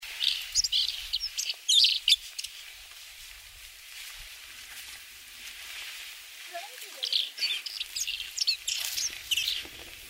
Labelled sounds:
Alpine Thrush (Zoothera mollissima)
- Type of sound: call, song
- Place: Sela Pass, India
- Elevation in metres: 4200
- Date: 2017-04-30 10:00